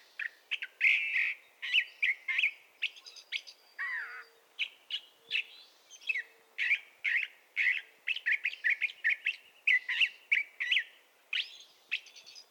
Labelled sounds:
California Thrasher (Toxostoma redivivum)
- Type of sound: song